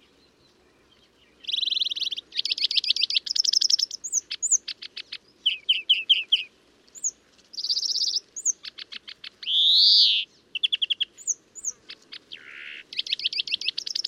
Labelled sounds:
European Greenfinch (Chloris chloris)
- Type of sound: song